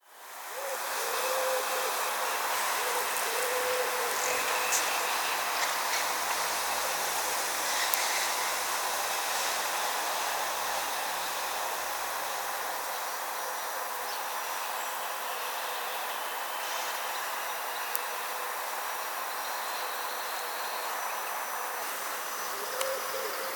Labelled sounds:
Common Wood Pigeon (Columba palumbus)
- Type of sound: call
- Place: Praça das Fontainhas, São Vicente (near Braga), Braga, Braga, Portugal
- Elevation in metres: 190
- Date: 2022-02-22 10:24
- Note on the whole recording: urban traffic noise